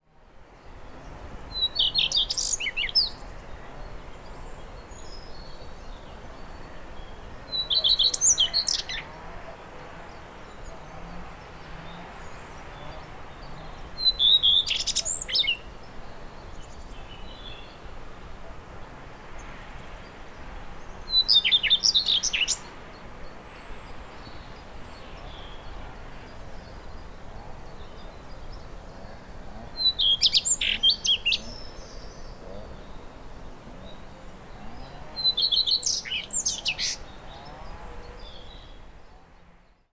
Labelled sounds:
Common Redstart (Phoenicurus phoenicurus)
- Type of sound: song
- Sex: male
- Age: adult
- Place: Arrondissement de Châtellerault (near Thuré), Vienne, Nouvelle-Aquitaine, France
- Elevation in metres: 80
- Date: 2023-04-10 16:30